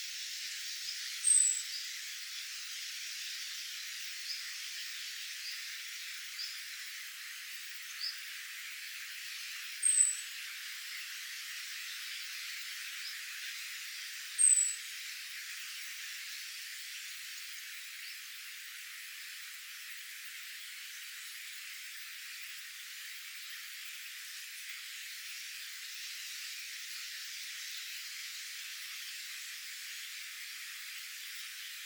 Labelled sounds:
European Robin (Erithacus rubecula)